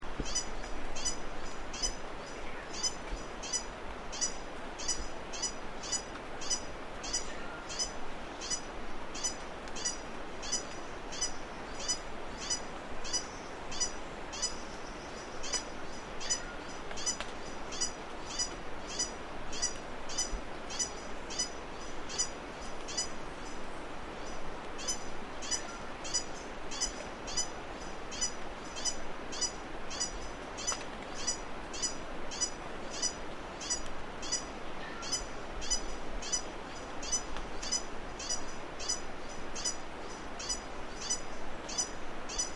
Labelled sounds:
Green Hermit (Phaethornis guy)
- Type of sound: song
- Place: Ecuador Parque Nacional Podocarpus, sector Rio Bombuscaro, Zamora-Chinchipe, Ecuador
- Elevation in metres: 1000
- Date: 2011-05-02 08:06